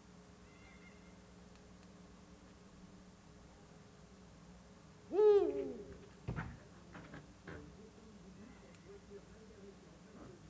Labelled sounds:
Eurasian Eagle-Owl (Bubo bubo)
- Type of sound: song